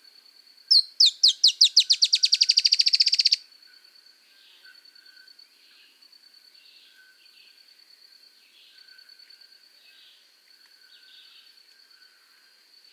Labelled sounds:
Dusky-tailed Antbird (Drymophila malura)
- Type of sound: song